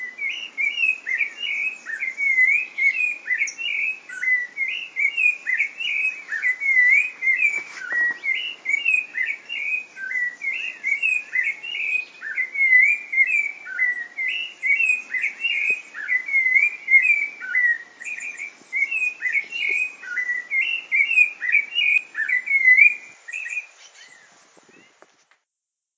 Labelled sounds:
Rufous-bellied Thrush (Turdus rufiventris)
- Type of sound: song
- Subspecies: rufiventris
- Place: Uberlândia, Minas Gerais, Brazil
- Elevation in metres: 850
- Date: 2017-09-24 12:00